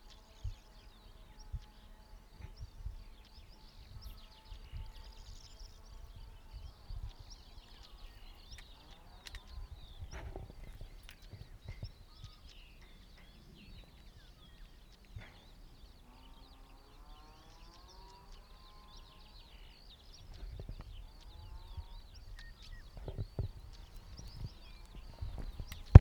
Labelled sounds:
European Stonechat (Saxicola rubicola)
- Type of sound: alarm call